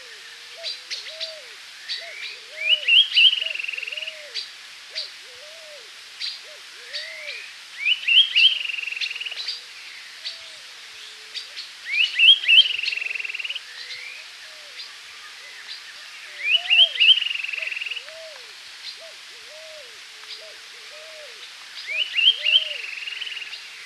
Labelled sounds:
Ashy-headed Greenlet (Hylophilus pectoralis)
- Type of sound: song